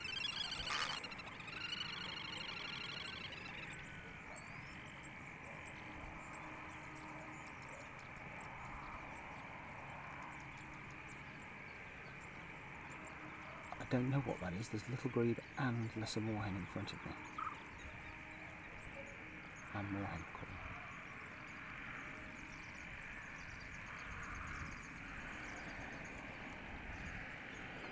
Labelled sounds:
Lesser Moorhen (Paragallinula angulata)